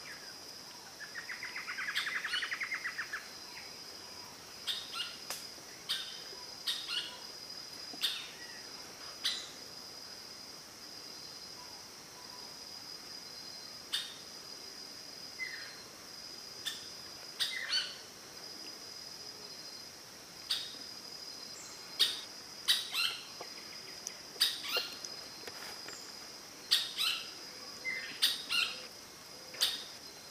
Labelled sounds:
White-eyed Foliage-gleaner (Automolus leucophthalmus)
- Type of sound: call
- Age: adult
- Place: Fazenda São Miguel, Itajá, Goiás, Brazil
- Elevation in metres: 550
- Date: 2024-01-18 6:36
- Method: in the hand